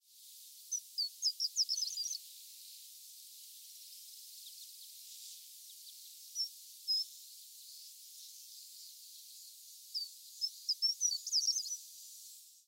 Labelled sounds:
Horned Lark (Eremophila alpestris)
- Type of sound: song
- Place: Grayland Beach State Park, Pacific County, Washington, United States
- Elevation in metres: 0
- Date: 2017-07-01 15:00
- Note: In-flight song. This individual was singing as he flew in a straight path along the coastline, pretty high up, perhaps 20m, above the mixed sand-and-grass-and-scrub-and-mud terrain between the trees and the beach. He was present all day, flying back and forth for untold miles along the beach, singing as he went. He would pass by us once every half hour or so. (I'm just assuming he was a male; the photos of him are all silhouettes.) High-pass filter applied to reduce noise. Weather: cool (50 degrees F), mostly cloudy, winds of 10+ mph. As he sang, he would adopt a lovely posture that reminded me of my kite: wings fully extended forward, tail fanned, and he would hold that position, not moving, for the duration of his song. Then, after his song ended, he would relax his wings and tail and begin to continue his direct flight. Repeat